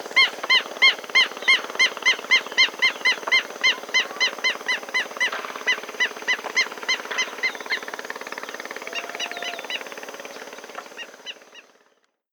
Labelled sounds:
Southern Lapwing (Vanellus chilensis)
- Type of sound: flight call
- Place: Reserva Natural Palmarí, Rio Javarí, AM, Brazil
- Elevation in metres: 80
- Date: 2018-09-24 16:30